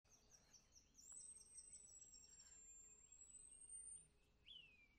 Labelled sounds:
Golden-breasted Fruiteater (Pipreola aureopectus)
- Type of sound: song
- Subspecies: decora
- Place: above RNA El Dorado, Sierra de Santa Marta, Magdalena, Colombia
- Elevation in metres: 2600
- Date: 2016-04-05 08:30